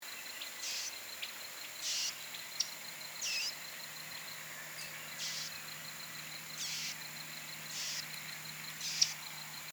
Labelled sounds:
Verdin (Auriparus flaviceps)
- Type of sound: begging call
- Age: nestling
- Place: Farm Units, Cibola National Wildlife Refuge, La Paz County, Arizona, United States
- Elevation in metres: 70
- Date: 2020-04-16 09:00
- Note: About 5m away in mesquite, begging from inside nest while parent was inside apparently feeding